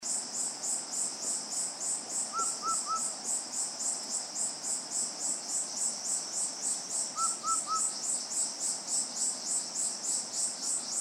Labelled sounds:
Streak-breasted Scimitar Babbler (Pomatorhinus ruficollis)
- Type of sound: call
- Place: Kohima, Nagaland, India
- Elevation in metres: 1700
- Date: 2018-11-04 12:00
- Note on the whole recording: Two birds were counter singing, one was far away